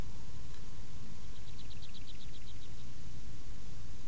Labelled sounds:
Lesser Whitethroat (Curruca curruca)
- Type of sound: flight call, nocturnal flight call, subsong
- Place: Great Britain (near Hunmanby), North Yorkshire, England, United Kingdom
- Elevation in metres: 60
- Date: 2020-05-10 01:30